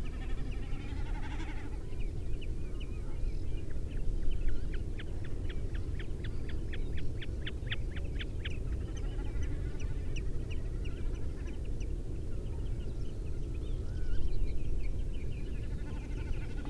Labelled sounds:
Common Snipe (Gallinago gallinago)